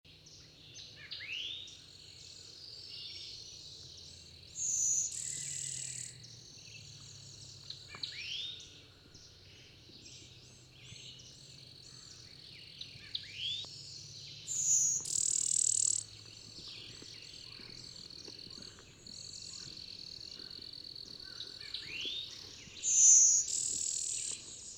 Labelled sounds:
White-eyed Vireo (Vireo griseus)
- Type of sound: song
- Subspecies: griseus
- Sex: male
- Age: adult
- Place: Greer Crossing Campground, Mark Twain NF, Missouri, United States
- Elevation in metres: 180
- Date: 2023-05-10 06:23
- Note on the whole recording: a regular song variation